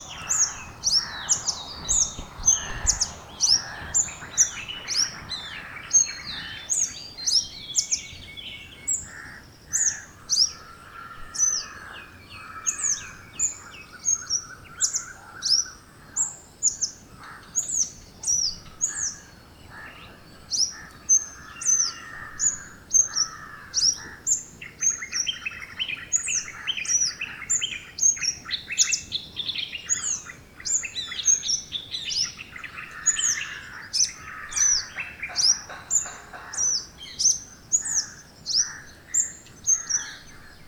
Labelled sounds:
Purple-rumped Sunbird (Leptocoma zeylonica)
- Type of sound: call
- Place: IIT Madras, Chennai, Tamil Nadu, India
- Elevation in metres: 10
- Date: 2019-04-16 06:01